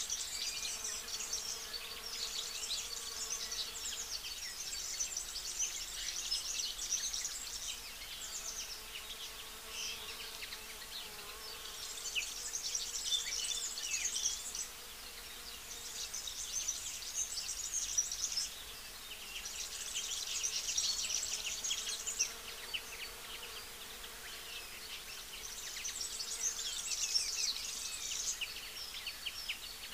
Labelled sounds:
Common Linnet (Linaria cannabina)